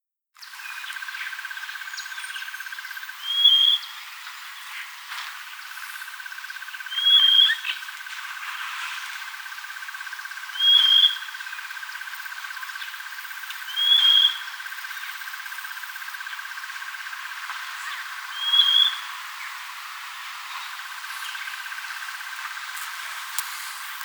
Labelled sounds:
Grey Tit-Flycatcher (Myioparus plumbeus)
- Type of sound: call
- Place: Shingwedzi Camp, Kruger Park (near Kruger National Park), Mopani, Limpopo, South Africa
- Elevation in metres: 280
- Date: 2017-10-03 08:37